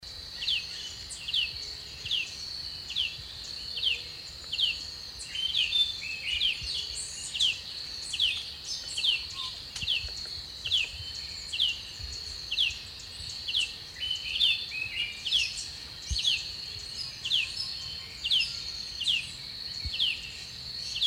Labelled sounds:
Crimson-backed Tanager (Ramphocelus dimidiatus)
- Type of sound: song
- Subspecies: dimidiatus
- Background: Henicorhina (song), Turdus flavipes (song), Colaptes rubiginosus (call), various unidentified (songs and calls)
- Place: Magdalena: San Lorenzo ridge, Sierra Nevada de Santa Marta, Colombia
- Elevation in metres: 1450
- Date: 2007-02-24 06:16
- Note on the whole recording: Edge of clearing in humid forest with coffee. Krabbe (2008) cut 1. Tape reference: A 362-387